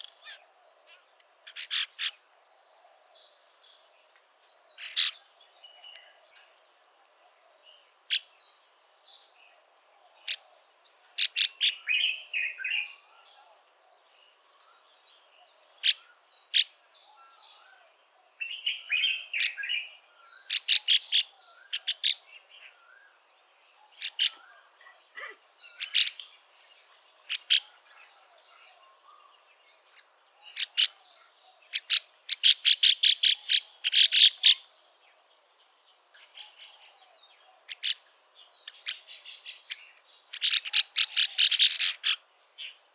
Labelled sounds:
White-shouldered Starling (Sturnia sinensis)
- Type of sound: song